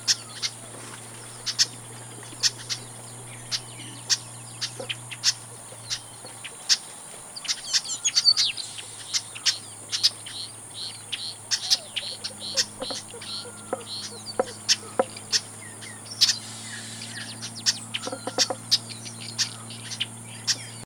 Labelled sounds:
Chestnut-capped Blackbird (Chrysomus ruficapillus)
- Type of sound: canto